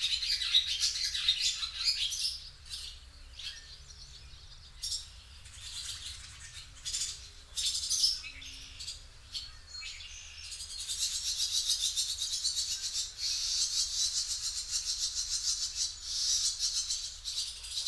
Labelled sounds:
Barn Swallow (Hirundo rustica)